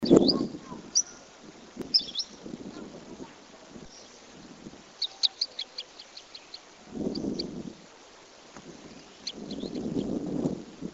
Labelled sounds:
Green Sandpiper (Tringa ochropus)
- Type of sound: alarm call
- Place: Ouad Sousse, Morocco
- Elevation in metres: 100
- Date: 2008-09-23
- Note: One bird chasing another off from it's corner of a mudflat, filtered for wind